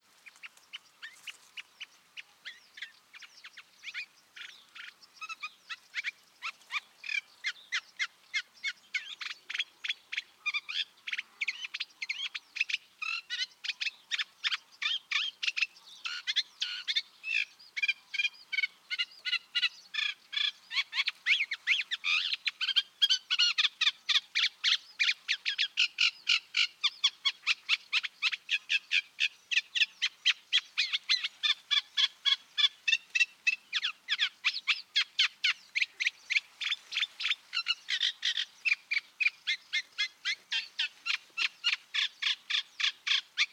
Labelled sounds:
Eurasian Reed Warbler (Acrocephalus scirpaceus)
- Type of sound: song
- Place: Landkreis Vorpommern-Greifswald (near Bugewitz), Mecklenburg-Vorpommern, Germany
- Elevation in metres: 0
- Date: 2020-07-12 07:30